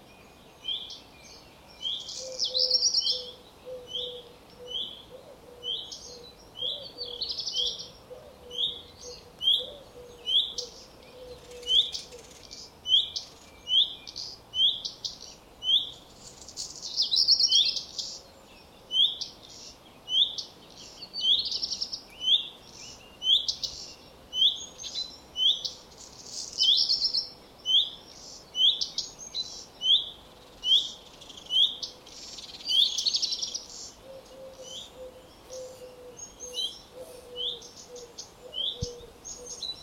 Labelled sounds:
Common Redstart (Phoenicurus phoenicurus)